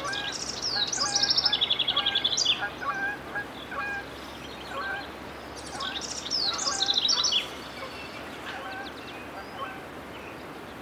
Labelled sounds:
House Wren (Troglodytes aedon)
- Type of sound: song